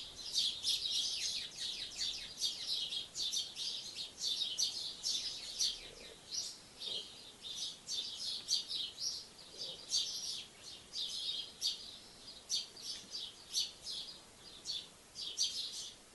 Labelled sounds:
House Sparrow (Passer domesticus)